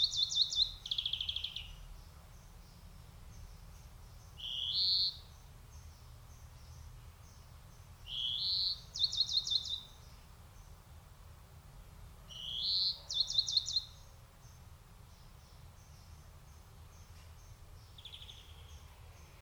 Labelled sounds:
European Greenfinch (Chloris chloris)
- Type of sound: song